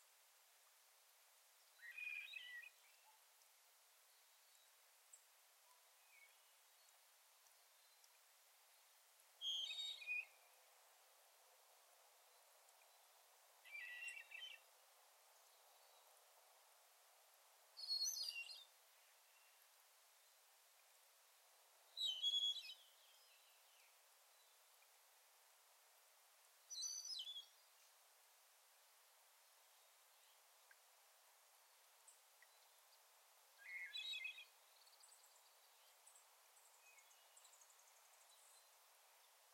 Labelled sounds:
Ruddy-capped Nightingale-Thrush (Catharus frantzii)
- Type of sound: song